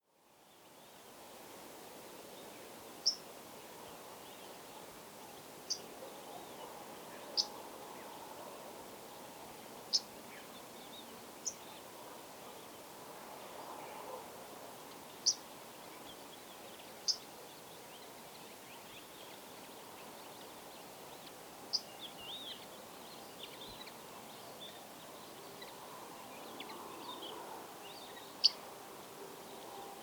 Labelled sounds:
Corn Bunting (Emberiza calandra)
- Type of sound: call
- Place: "Sebe", Sagres, Vila do Bispo, Faro, Portugal
- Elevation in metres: 50
- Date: 2021-11-17 07:30
- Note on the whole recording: High-pass 1000hz Noise-reduction -10db Normalized -10db